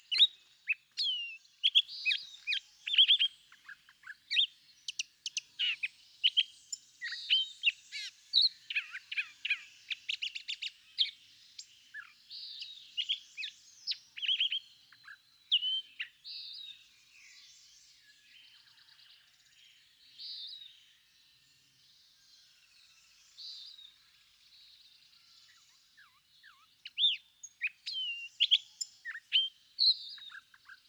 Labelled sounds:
Ocellated Thrasher (Toxostoma ocellatum)
- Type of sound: imitation, song, mimicry/imitation
- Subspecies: villai
- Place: San Pablo Etla, Oaxaca, Mexico
- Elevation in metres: 1700
- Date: 2021-04-18 07:30